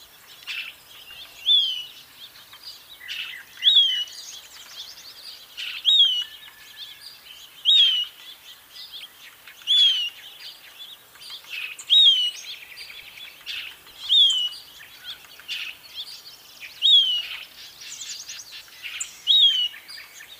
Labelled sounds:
Say's Phoebe (Sayornis saya)